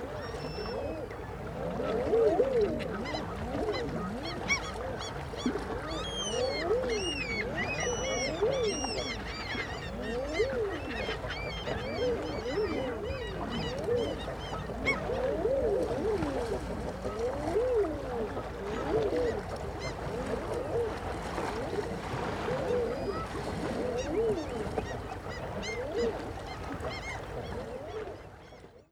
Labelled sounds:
Common Eider (Somateria mollissima)